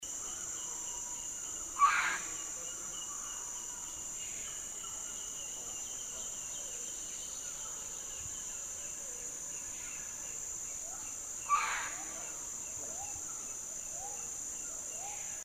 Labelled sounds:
Trumpet Manucode (Phonygammus keraudrenii)
- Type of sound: song
- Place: Kiunga Boys Town Road, Papua New Guinea
- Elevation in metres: 170
- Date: 2009-07-14 10:20
- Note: calling at intervals from exposed top of high dead trunk